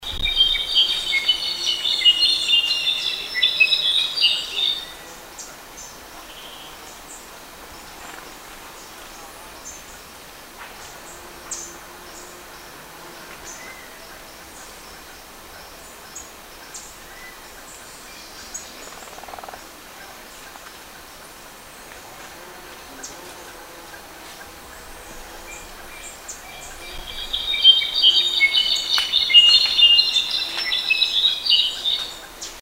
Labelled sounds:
Brown-backed Solitaire (Myadestes occidentalis)
- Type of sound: call, song
- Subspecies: oberholseri
- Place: Finca Las Nubes, overlook 1, Guatemala
- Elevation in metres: 1600
- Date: 2013-03-06 09:30
- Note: Unseen bird up slope from one of the viewing platforms at the edge of the forest overlooking the coffee plantation